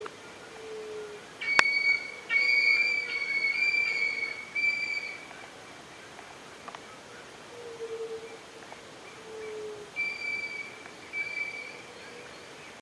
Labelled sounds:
Whistling Heron (Syrigma sibilatrix)
- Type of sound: call
- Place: Araranguá, Araranguá, Santa Catarina, Brazil
- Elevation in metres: 10
- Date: 2011-08-21 09:00